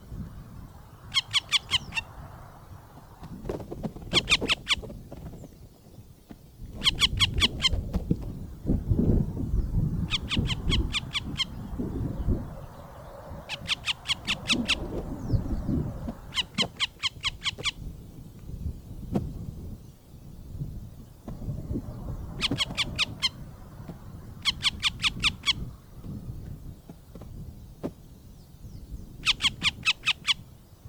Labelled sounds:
Montagu's Harrier (Circus pygargus)
- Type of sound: alarm call
- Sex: female
- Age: adult
- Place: Arrondissement de Dole (near Saint-Aubin), Jura, Bourgogne-Franche-Comté, France
- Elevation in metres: 180
- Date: 2023-05-26 08:30
- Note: Female protecting her nest found by accident